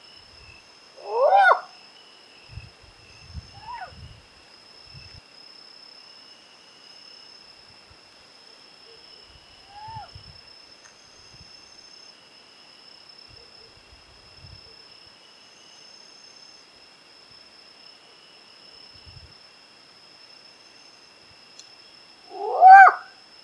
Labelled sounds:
Black-banded Owl (Strix huhula)
- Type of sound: song